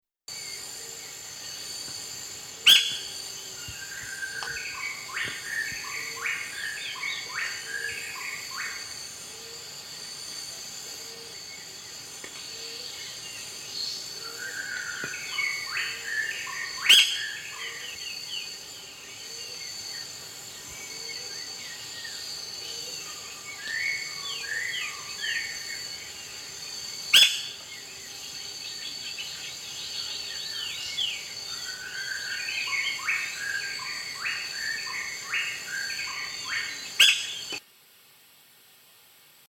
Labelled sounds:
Laced Woodpecker (Picus vittatus)
- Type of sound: ? call
- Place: Vietnam